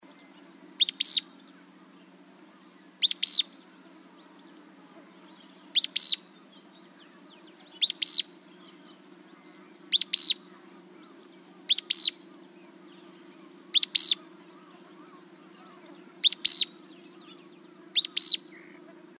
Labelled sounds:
Pale-breasted Spinetail (Synallaxis albescens)
- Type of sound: Song
- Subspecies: albescens
- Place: Barreira do Campo, PA, Brazil
- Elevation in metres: 170
- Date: 2002-01-27 07:31